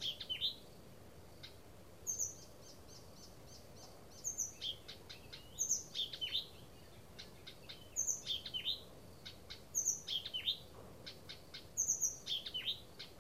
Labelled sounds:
Blyth's Reed Warbler (Acrocephalus dumetorum)
- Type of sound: song